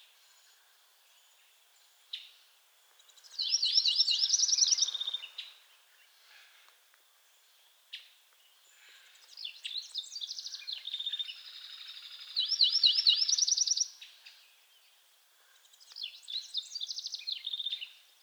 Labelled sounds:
Yellow-eyed Junco (Junco phaeonotus)
- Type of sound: song